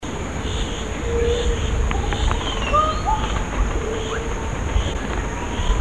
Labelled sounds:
Crested Oropendola (Psarocolius decumanus)
- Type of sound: call
- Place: Reserva Los Besotes_Vereda Los Besotes (Cerro Los Besotes), municipio Valledupar, Cesar, Colombia
- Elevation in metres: 330
- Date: 2001-05-24 10:00